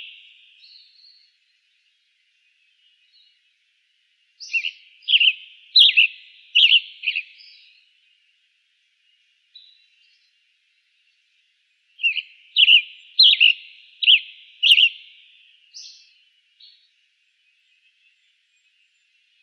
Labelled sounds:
Western Tanager (Piranga ludoviciana)
- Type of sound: song